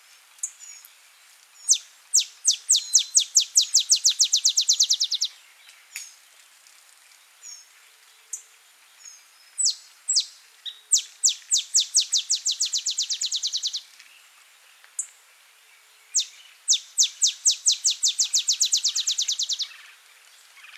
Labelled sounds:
Olive Sparrow (Arremonops rufivirgatus)
- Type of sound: call
- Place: Sabal Palm Sanctuary, Brownsville, Texas, United States
- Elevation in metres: 10
- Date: 2011-07-02 08:15